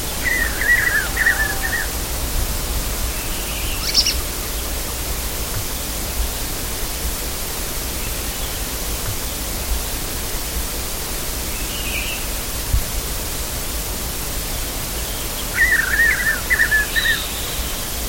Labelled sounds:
Caatinga Puffbird (Nystalus maculatus)
- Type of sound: song
- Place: Morro Vermelho, Nísia Floresta, Rio Grande do Norte, Brazil
- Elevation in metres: 70
- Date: 2004-11-18 06:00